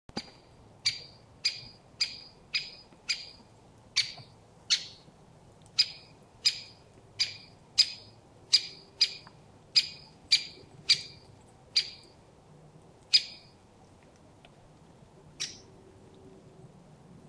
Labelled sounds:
Great Spotted Woodpecker (Dendrocopos major)
- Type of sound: call
- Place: Dahme-Spreewald (near Heidesee), Brandenburg, Germany
- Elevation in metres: 60
- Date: 2015-01-31 13:30